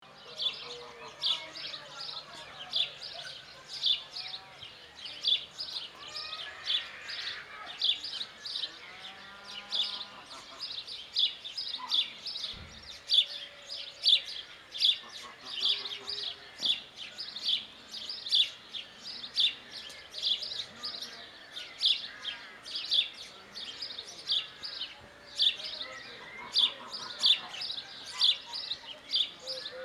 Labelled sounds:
House Sparrow (Passer domesticus)
- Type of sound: call
- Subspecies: domesticus
- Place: Toky, Pidvolochys'kyi district, Ternopil's'ka oblast, Ukraine
- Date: 2016-05-17 19:37